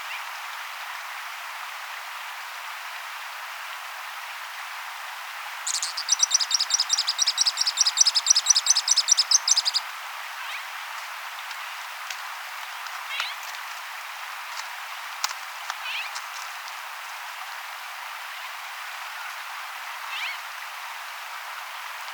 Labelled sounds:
Plain-mantled Tit-Spinetail (Leptasthenura aegithaloides)
- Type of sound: song